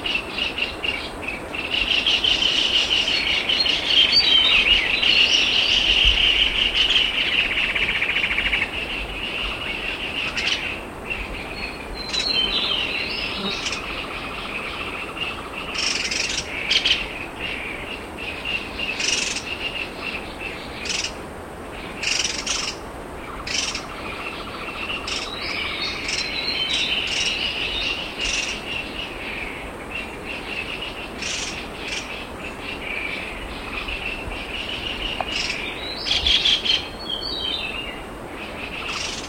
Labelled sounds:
White-bibbed Babbler (Stachyris thoracica)
- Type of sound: call
- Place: Java; Cibodas, above the waterfall, Indonesia
- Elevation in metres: 1200
- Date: 1999-05-08